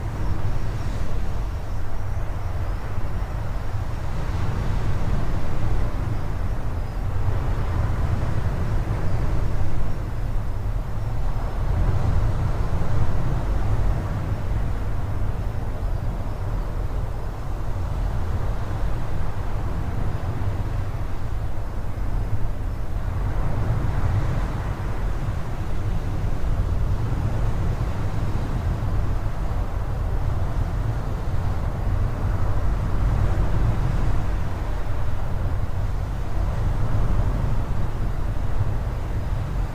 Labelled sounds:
White-rumped Swift (Apus caffer)